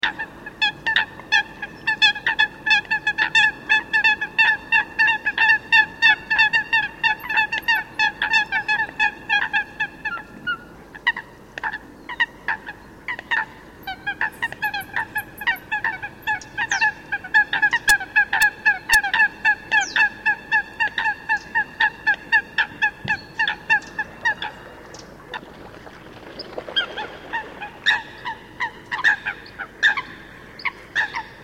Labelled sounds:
Eurasian Coot (Fulica atra)
- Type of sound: call
- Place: Joyeux, Ain, Auvergne-Rhône-Alpes, France
- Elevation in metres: 280
- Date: 2018-02-10 08:00